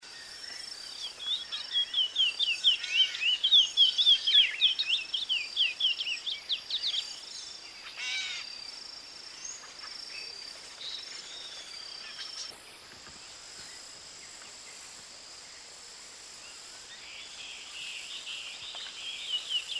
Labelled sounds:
Thick-billed Seed Finch (Sporophila funerea)
- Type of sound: song
- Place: Cockscomb Basin Jaguar Preserve, Dangriga Prov., Belize
- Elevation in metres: 70
- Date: 1994-03-16